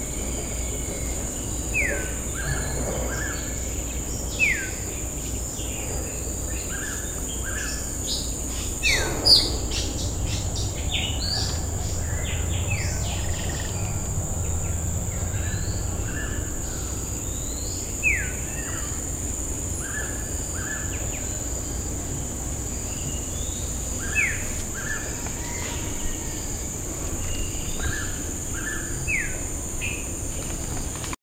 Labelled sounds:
Blue-winged Pitta (Pitta moluccensis)
- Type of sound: call